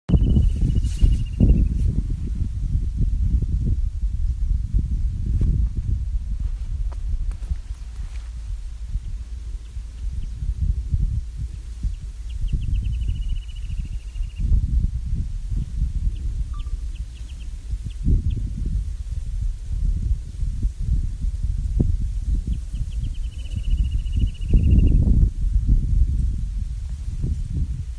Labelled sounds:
Reed Parrotbill (Calamornis heudei)
- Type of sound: song
- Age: adult
- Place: Shanghai, Shanghai Shi, China
- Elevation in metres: 0
- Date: 2021-01-18 11:30